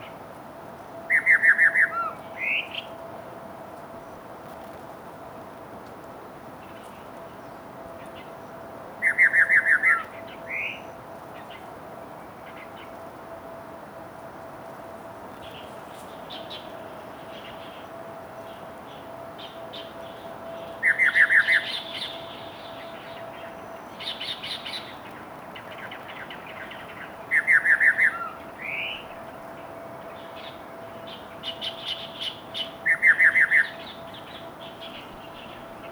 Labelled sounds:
Taiwan Scimitar Babbler (Pomatorhinus musicus)
- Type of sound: song